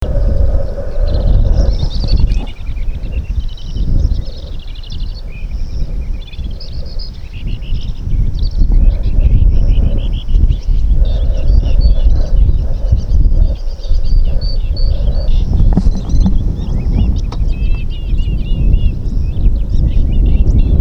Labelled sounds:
Melodious Lark (Mirafra cheniana)
- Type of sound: imitation, song
- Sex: male
- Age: adult
- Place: Bekerfontein, Bloemfontein, Free State, South Africa
- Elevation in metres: 1400
- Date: 2023-02-05 10:00
- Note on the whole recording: call from fence, fly away and continue calling